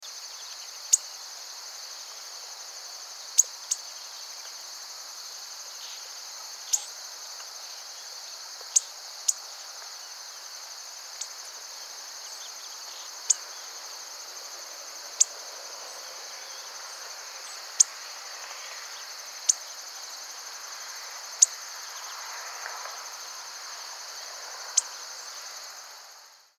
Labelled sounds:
Indigo Bunting (Passerina cyanea)
- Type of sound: alarm call
- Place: United States Dordt College Prairie, Sioux, Iowa, United States
- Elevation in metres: 440
- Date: 2012-08-25 06:30